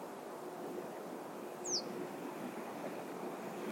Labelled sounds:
Common Reed Bunting (Emberiza schoeniclus)
- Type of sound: flight call
- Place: Kortrijk, West-Vlaanderen, Vlaanderen, Belgium
- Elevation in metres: 50
- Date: 2016-11-25 10:00